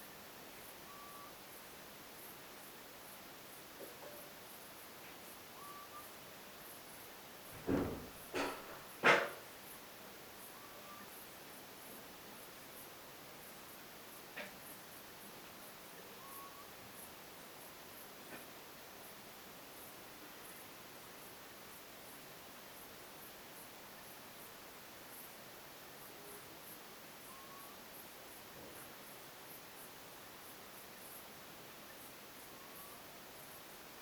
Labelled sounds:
Little Owl (Athene noctua)
- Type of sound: call